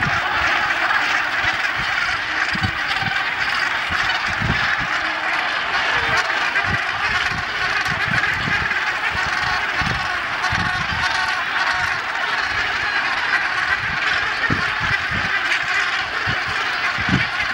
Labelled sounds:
Cape Gannet (Morus capensis)
- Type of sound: call, flight call
- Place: Bird Island, South Africa
- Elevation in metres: 10
- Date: 2015-08-11 09:00
- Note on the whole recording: 'Roar' of sound coming from a large breeding colony